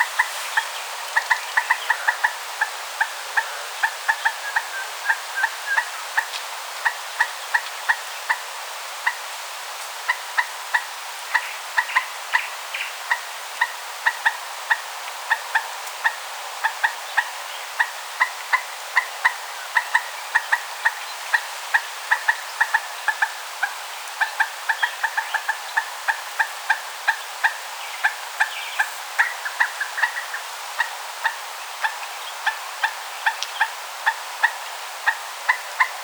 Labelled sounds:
Common Moorhen (Gallinula chloropus)
- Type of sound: call
- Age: adult
- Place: Ulva kvarn, Uppsala, Uppsala län, Sweden
- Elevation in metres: 10
- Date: 2022-05-22 21:00